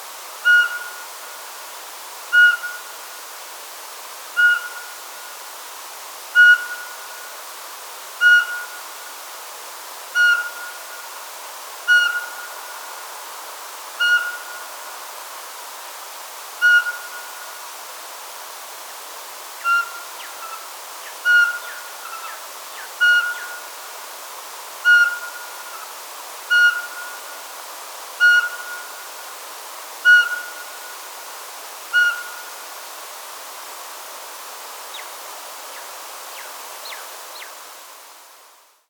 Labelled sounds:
Eurasian Pygmy Owl (Glaucidium passerinum)
- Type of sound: song